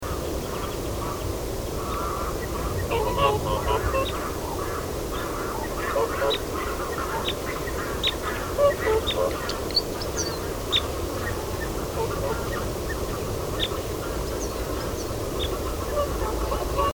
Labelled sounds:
Parrot Crossbill (Loxia pytyopsittacus)
- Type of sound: flight call
- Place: Fyrberget, Nävekvarn, Sweden
- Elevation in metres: 30
- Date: 2023-04-07 08:57